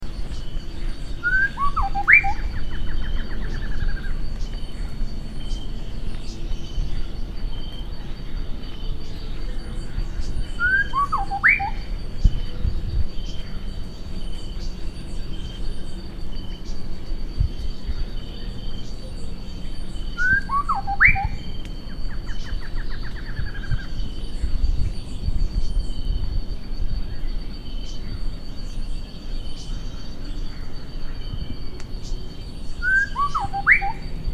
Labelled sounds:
Whiskered Wren (Pheugopedius mystacalis)
- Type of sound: song
- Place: Ibague, Tolima, Colombia
- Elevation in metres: 1500
- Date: 2008-02-17 06:15
- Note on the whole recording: Great song